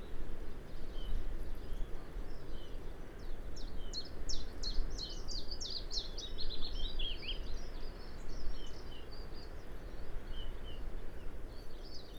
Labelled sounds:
Willow Warbler (Phylloscopus trochilus)